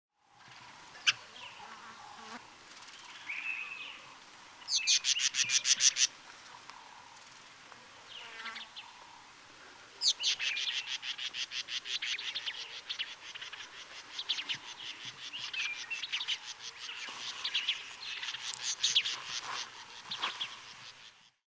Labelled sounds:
Carp's Tit (Melaniparus carpi)
- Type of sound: call
- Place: Erongo Wilderness Lodge, Namibia
- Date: 2016-11-12 8:00